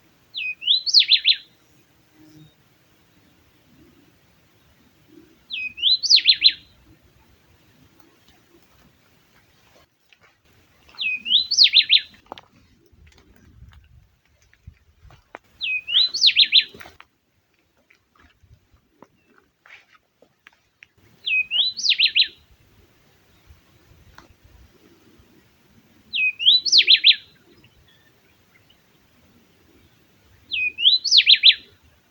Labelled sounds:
Happy Wren (Pheugopedius felix)
- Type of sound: song
- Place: Atoyatempan, Tecali de Herrera, Puebla, Mexico
- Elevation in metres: 1900
- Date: 2021-06-26 10:00